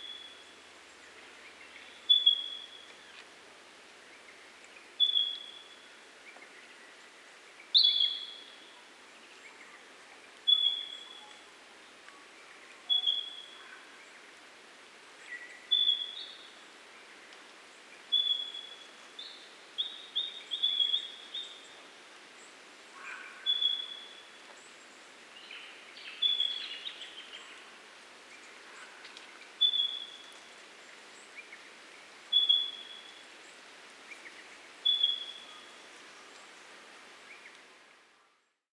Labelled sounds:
Spotted Pardalote (Pardalotus punctatus)
- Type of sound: song